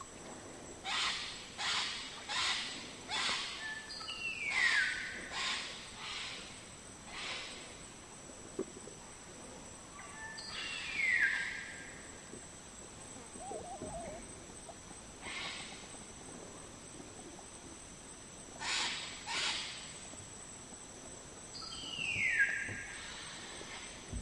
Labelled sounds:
Eclectus Parrot (Eclectus roratus)
- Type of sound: flight call
- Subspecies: solomonensis
- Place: Isaisao Resort near Suavanao, Isabel Province, Solomon Islands
- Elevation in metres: 40
- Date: 2014-09-17 18:30